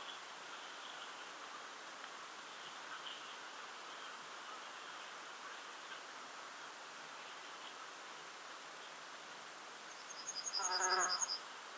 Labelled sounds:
Yellowhammer (Emberiza citrinella)
- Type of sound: song